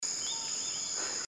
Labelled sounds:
Tiny Hawk (Accipiter superciliosus)
- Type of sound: alarm call
- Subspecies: superciliosus
- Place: Almeirim/Pará, Brazil
- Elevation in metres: 80
- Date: 2011-08-23 06:30